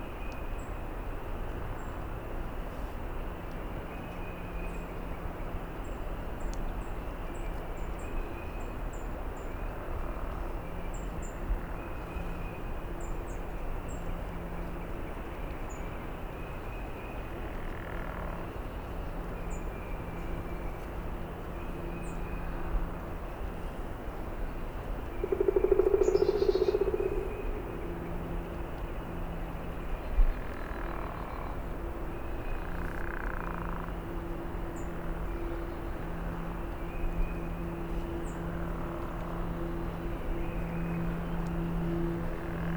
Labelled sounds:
Pickerel Frog (Lithobates palustris)
- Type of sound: advertisement call